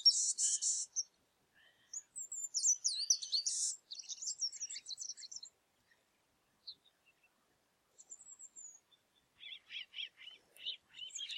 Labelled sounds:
Fairy Flycatcher (Stenostira scita)
- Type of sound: song